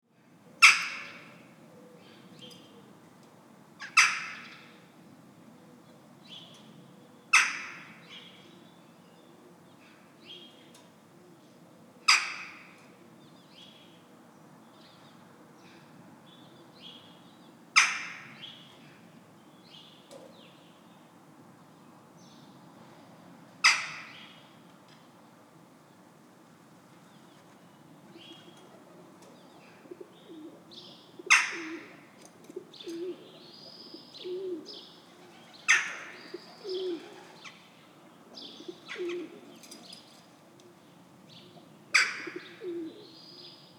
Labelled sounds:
Western Jackdaw (Coloeus monedula)
- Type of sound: call
- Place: Cordes-sur-Ciel, Tarn, Occitanie, France
- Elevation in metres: 280
- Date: 2021-04-26 07:45
- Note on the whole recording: High-pass filtered (250Hz, 6dB). d100 + em172